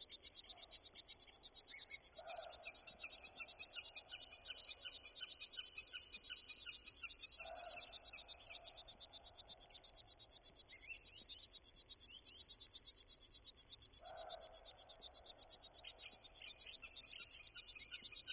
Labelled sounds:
River Warbler (Locustella fluviatilis)
- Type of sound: song